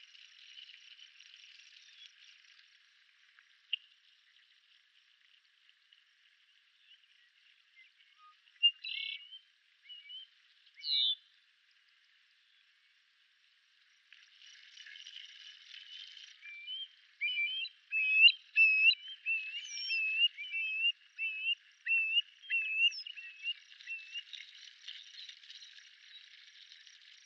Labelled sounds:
Long-billed Curlew (Numenius americanus)
- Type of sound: song